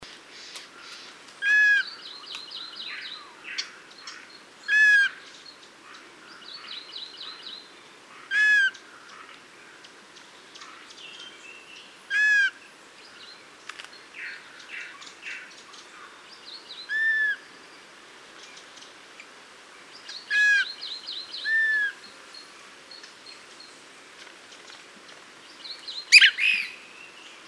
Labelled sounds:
Swainson's Flycatcher (Myiarchus swainsoni)
- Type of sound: call, song
- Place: Parque Estadual Intervales. Barra Grande, Brazil
- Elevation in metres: 800
- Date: 2003-10-30 11:00